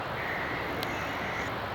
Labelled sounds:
Western Barn Owl (Tyto alba)
- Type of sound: nocturnal flight call
- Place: Cost ar Reun, Ouessant, Finistère, Bretagne, France
- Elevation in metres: 20
- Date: 2019-09-23 01:00